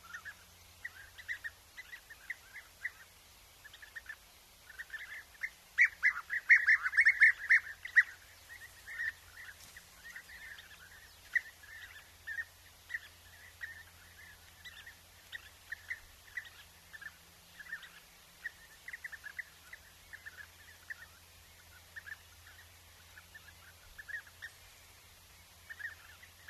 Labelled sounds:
European Bee-eater (Merops apiaster)